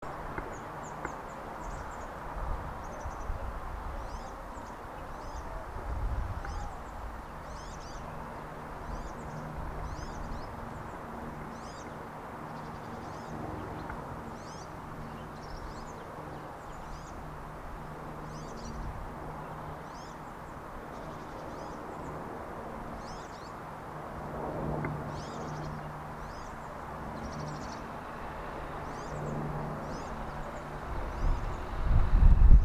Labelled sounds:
European Serin (Serinus serinus)
- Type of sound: call
- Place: universidad pablo olavide, sevilla, andalucía, Spain
- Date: 2015-02-26